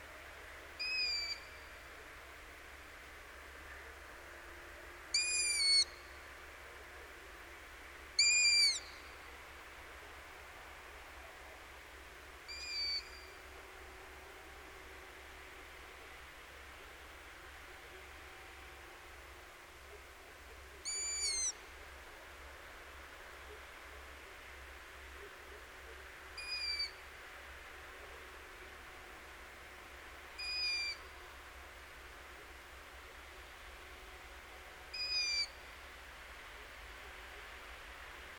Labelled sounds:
Long-eared Owl (Asio otus)
- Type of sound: call fledglings